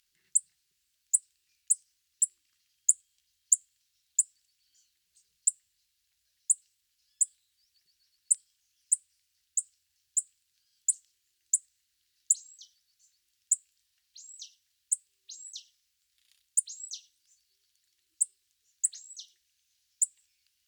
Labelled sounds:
Botteri's Sparrow (Peucaea botterii)
- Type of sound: call
- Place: San Pablo Etla, San Pablo Etla, Oaxaca, Mexico
- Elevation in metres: 1700
- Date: 2021-10-23 09:00